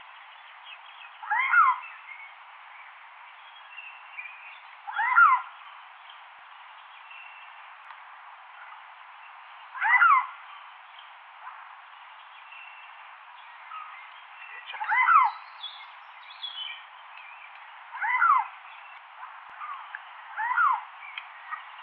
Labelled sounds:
Mute Swan (Cygnus olor)
- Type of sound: call
- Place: Gmina Rajgród (near Rajgród), grajewski, podlaskie, Poland
- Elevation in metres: 120
- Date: 2019-06-04 18:00